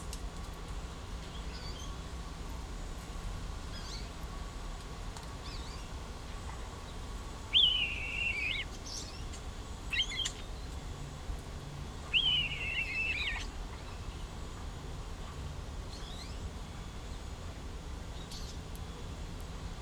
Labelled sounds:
Common Starling (Sturnus vulgaris)